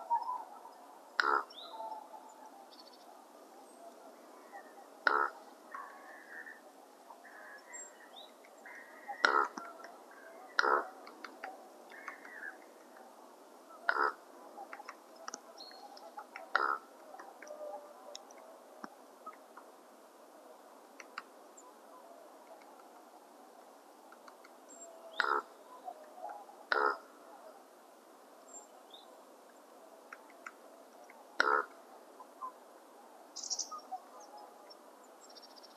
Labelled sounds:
Northern Raven (Corvus corax)
- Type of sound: call